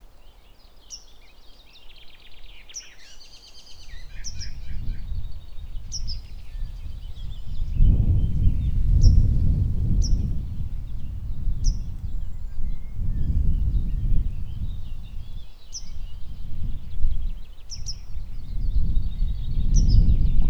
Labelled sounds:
Grey Wagtail (Motacilla cinerea)
- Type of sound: call
- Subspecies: patriciae
- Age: adult
- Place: Fojo, Corvo, Açores, Portugal
- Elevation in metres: 240
- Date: 2023-05-25 10:25